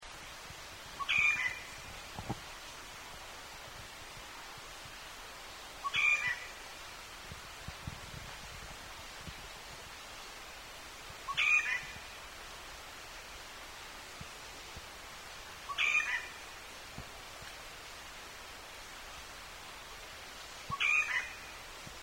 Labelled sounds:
Grey Treepie (Dendrocitta formosae)
- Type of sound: call
- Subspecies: himalayana
- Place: Yay Aye Forest Reserve, near Kalau, Myanmar
- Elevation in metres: 1425
- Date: 2011-01-20 09:45